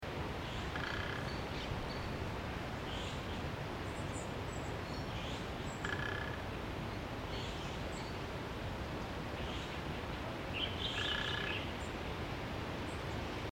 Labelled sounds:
Grey-capped Pygmy Woodpecker (Yungipicus canicapillus)
- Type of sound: drumming
- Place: Olympic Forest Park, Beijing, China
- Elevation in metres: 40
- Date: 2022-05-29 09:00